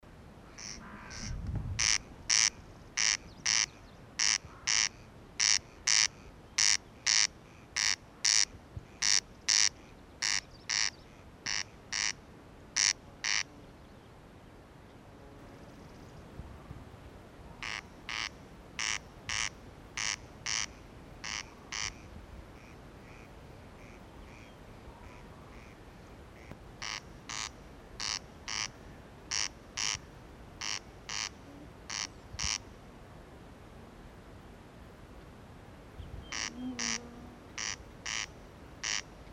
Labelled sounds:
Corn Crake (Crex crex)
- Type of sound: song
- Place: Tal'ka, Irkutsky District, Irkutsk Oblast, Russian Federation
- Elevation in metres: 480
- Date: 2012-06-28 21:30